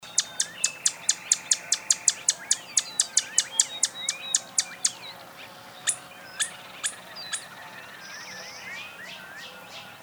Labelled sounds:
Stripe-headed Sparrow (Peucaea ruficauda)
- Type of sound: call
- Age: adult
- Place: La Paz, Departamento de La Paz, Honduras
- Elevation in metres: 600
- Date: 2020-07-24 07:30
- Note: Grabaciones realizadas en en el hotspot de eBird "lagunas de oxidación, La Paz" con una grabadora Olympuras LS-P4 y un micrófono Sennheiser ME66/K6 con un windshield Auray WSS-2012. es un remanente de bosque seco secundario en un paisaje productivo